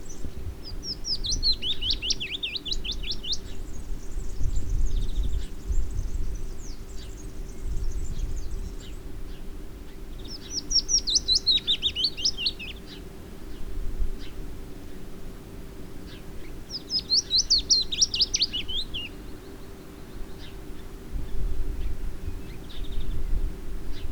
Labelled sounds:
Willow Warbler (Phylloscopus trochilus)
- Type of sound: song
- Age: adult
- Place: Ribeira da Gafa, Vila Real de Santo António, Faro, Portugal
- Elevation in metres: 110
- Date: 2020-03-26 08:30